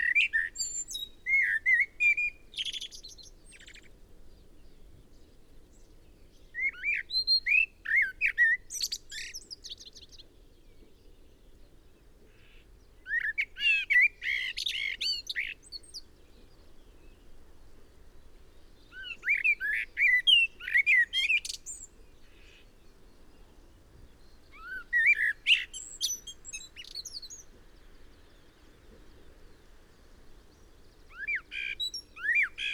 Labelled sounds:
Common Blackbird (Turdus merula)
- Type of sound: song